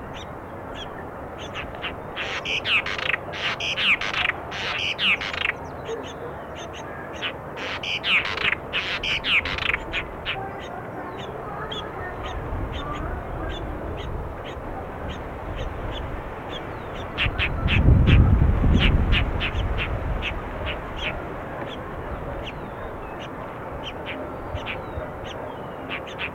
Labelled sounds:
Apolinar's Wren (Cistothorus apolinari)